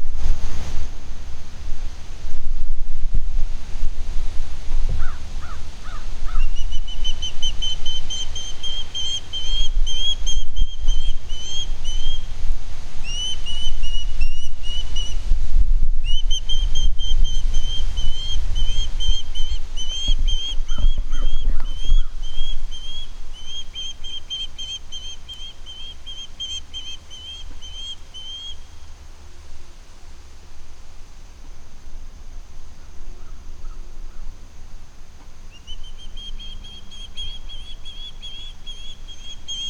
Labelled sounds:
Western Osprey (Pandion haliaetus)
- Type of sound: call